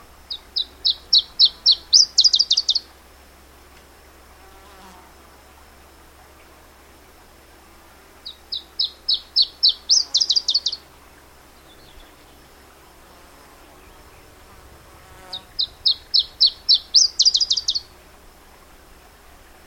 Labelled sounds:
Iberian Chiffchaff (Phylloscopus ibericus)
- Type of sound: song